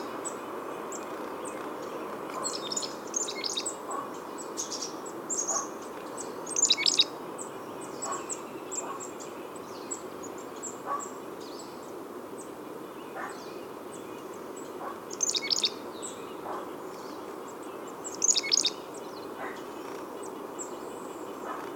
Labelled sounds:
Black-capped Chickadee (Poecile atricapillus)
- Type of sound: call